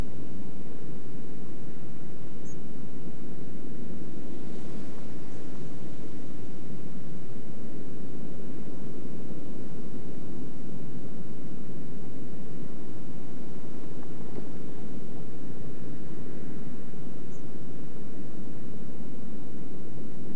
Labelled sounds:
Spotted Flycatcher (Muscicapa striata)
- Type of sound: nocturnal flight call
- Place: Carne, Wexford, County Wexford, Ireland
- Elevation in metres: 0
- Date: 2022-08-22 02:00